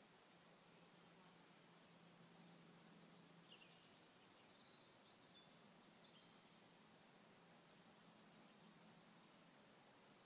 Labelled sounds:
Cirl Bunting (Emberiza cirlus)